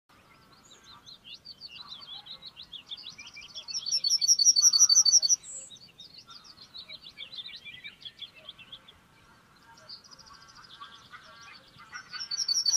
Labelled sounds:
Yellowhammer (Emberiza citrinella)
- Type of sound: song
- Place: Brandenburg (near Spreenhagen), Brandenburg, Germany
- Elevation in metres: 40
- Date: 2017-05-14 04:56